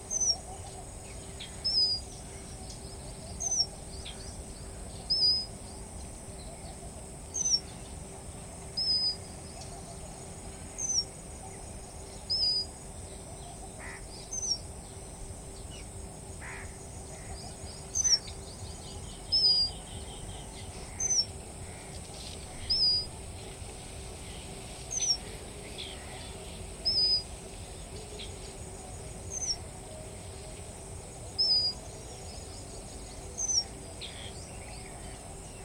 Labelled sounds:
Red Avadavat (Amandava amandava)
- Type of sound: call